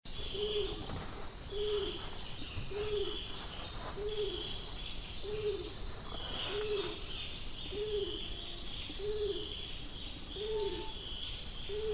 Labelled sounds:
Bornean Ground Cuckoo (Carpococcyx radiceus)
- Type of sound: alarm call, call, long call series
- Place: Malaysia Menanggol tributary, Lower Kinabatangan River, Sabah, Borneo, Malaysia
- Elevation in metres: 15
- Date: 2009-03-05 11:00